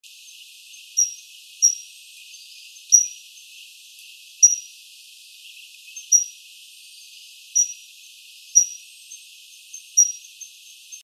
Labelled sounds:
Pale-legged Leaf Warbler (Phylloscopus tenellipes)
- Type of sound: call
- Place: Khao Din Sor, Chumphon province, Thailand
- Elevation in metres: 200
- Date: 2016-10-26 07:00